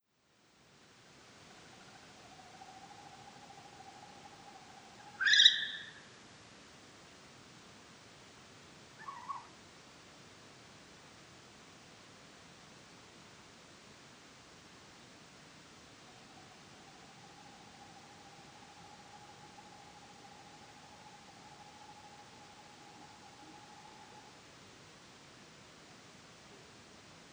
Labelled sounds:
Northern Hawk-Owl (Surnia ulula)
- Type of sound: alarm call, song
- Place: Umeå stad, Västerbottens län, Sweden
- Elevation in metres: 10
- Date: 2022-02-28 23:00